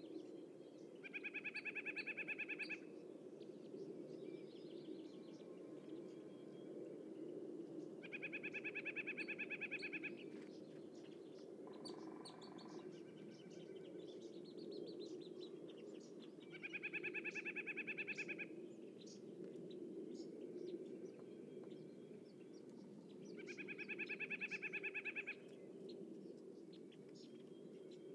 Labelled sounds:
White-breasted Nuthatch (Sitta carolinensis)